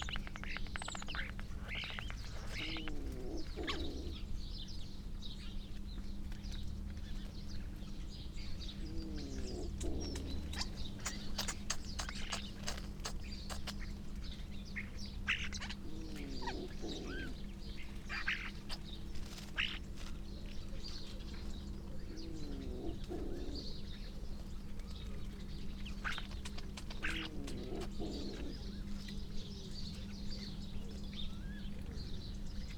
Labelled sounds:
Common Starling (Sturnus vulgaris)